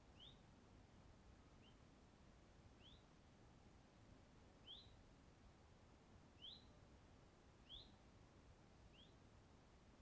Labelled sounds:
Common Chiffchaff (Phylloscopus collybita)